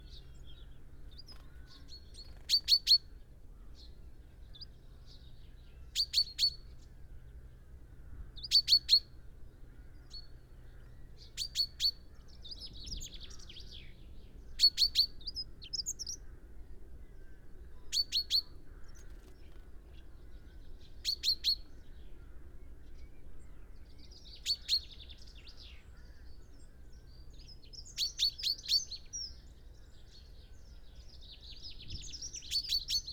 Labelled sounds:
Common Chaffinch (Fringilla coelebs)
- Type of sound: call
- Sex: male
- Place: Ryedale District (near West Heslerton), North Yorkshire, England, United Kingdom
- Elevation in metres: 170
- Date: 2017-03-22 06:50